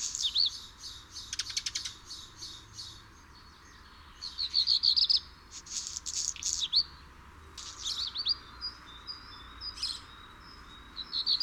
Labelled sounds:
Black Redstart (Phoenicurus ochruros)
- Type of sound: song